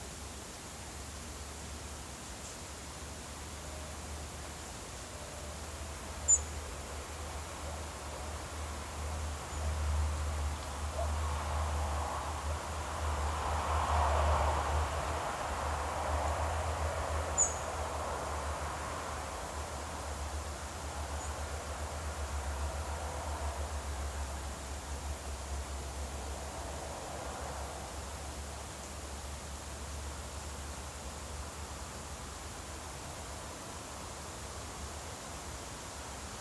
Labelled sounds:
European Robin (Erithacus rubecula)
- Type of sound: nocturnal flight call
- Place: Szczucin, Małopolskie, Poland
- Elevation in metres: 170
- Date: 2021-10-24 04:51